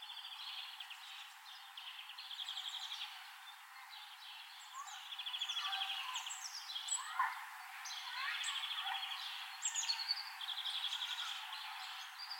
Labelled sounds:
European Greenfinch (Chloris chloris)